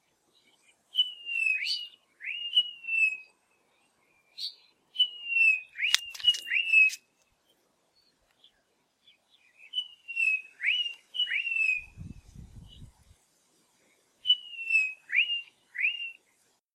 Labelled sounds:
Bokmakierie (Telophorus zeylonus)
- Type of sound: duet, song
- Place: Rietvlei nr 2, Montagu, Western Cape, South Africa
- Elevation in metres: 440
- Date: 2016-11-19 11:46
- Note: pee hew and tweer tweer calls Attempt to record all songs in the regional dialect